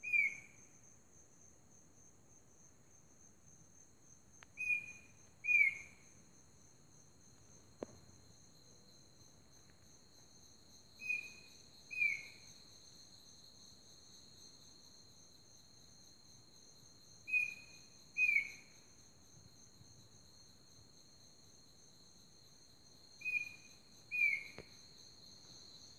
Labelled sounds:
Chestnut-backed Antbird (Poliocrania exsul)
- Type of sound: song